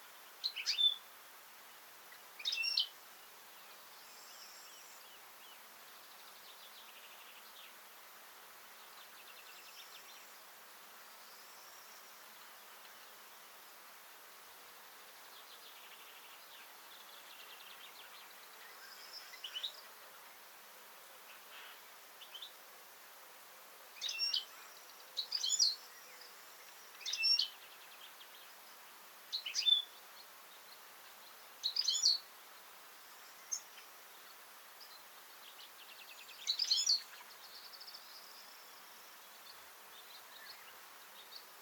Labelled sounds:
European Goldfinch (Carduelis carduelis)
- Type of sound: call